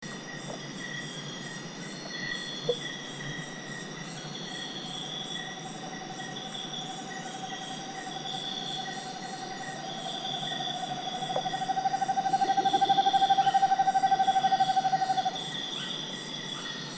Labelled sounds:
Black-capped Screech Owl (Megascops atricapilla)
- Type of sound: song
- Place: RPPN Estação Veracel, Porto Seguro, Bahia, Brazil
- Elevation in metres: 90
- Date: 2015-05-23 20:00